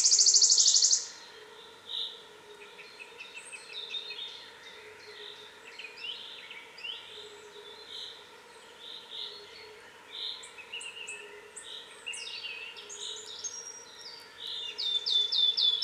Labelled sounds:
Wood Warbler (Phylloscopus sibilatrix)
- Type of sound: song